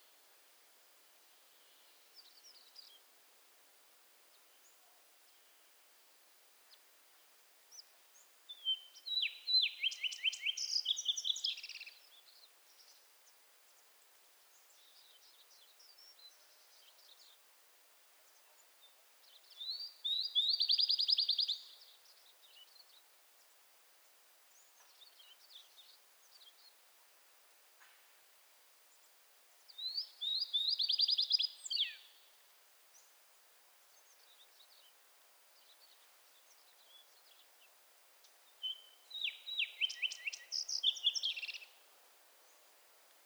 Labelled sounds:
Thick-billed Fox Sparrow (Passerella megarhyncha)
- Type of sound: song